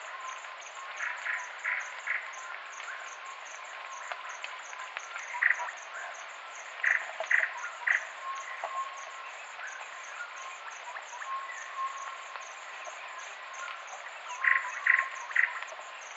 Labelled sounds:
Terrestrial Brownbul (Phyllastrephus terrestris)
- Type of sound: call
- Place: Arabuko-Sokoke Forest, Kenya
- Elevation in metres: 60
- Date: 2022-04-21 07:30
- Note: rattling calls, originally thought to be Fischer's Greenbul, but now - having seen the discussion on XC466973, which features the same sound - it could well be rather Terrestrial Brownbul. - Thanks for confirmation, James!